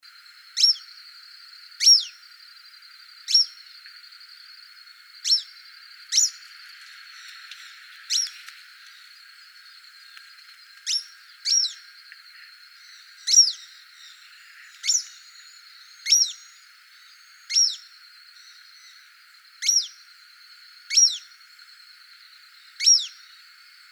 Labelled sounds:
Social Flycatcher (Myiozetetes similis)
- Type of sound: call
- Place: Pains- Minas Gerais State, Brazil
- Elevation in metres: 830
- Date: 2010-04-24 07:02